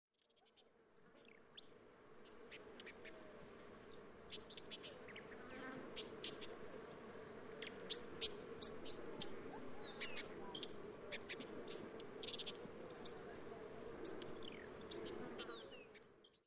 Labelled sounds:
Inland Thornbill (Acanthiza apicalis)
- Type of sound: call
- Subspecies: whitlocki
- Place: The Loop, Kalbarri National Park, Kalbarri, Australia
- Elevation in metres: 200
- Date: 2012-05-11 10:10
- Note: Recording equipment: Telinga Pro 7 Dat Mic, Sound Devices 702